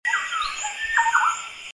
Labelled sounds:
Black-bellied Wren (Pheugopedius fasciatoventris)
- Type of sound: song
- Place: Canopy Tower, Panama
- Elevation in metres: 240
- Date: 2001-05-23